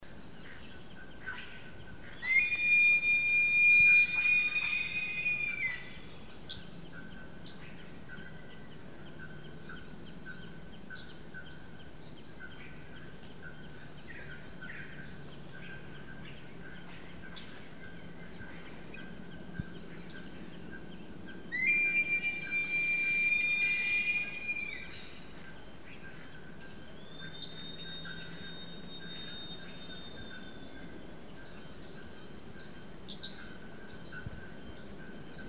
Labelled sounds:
Great Black Hawk (Buteogallus urubitinga)
- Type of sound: call
- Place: Estrada da Folha Seca, Ubatuba, São Paulo, Brazil
- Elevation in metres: 380
- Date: 2010-09-05 09:00